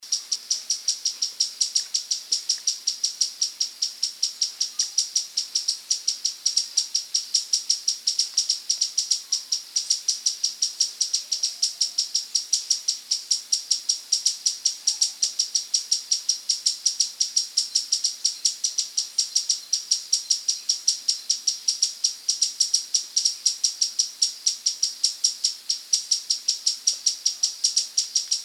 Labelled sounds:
Violet-capped Woodnymph (Thalurania glaucopis)
- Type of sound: call
- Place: Boraceia Biological Station, SP state, Brazil
- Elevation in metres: 825
- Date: 2000-05-31 16:35
- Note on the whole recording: Edge of montane forest. Female, perched at first and at end foraging in ing‡ flowers